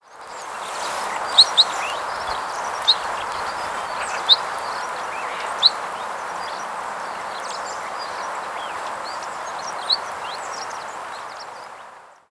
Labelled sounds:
Long-tailed Rosefinch (Carpodacus sibiricus)
- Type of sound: call
- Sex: female
- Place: West Daejeon, South Korea
- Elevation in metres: 60
- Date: 2013-03-02 10:51
- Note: Female calling from willow bush by riverbank. Some filtering